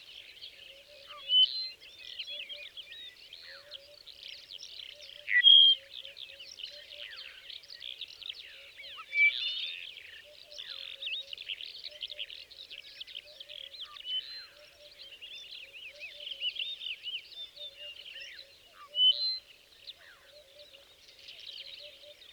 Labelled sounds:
Dupont's Lark (Chersophilus duponti)
- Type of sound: call